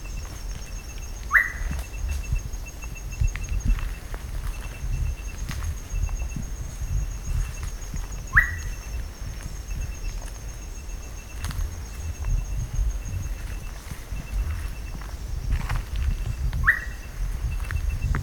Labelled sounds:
Short-tailed Antthrush (Chamaeza campanisona)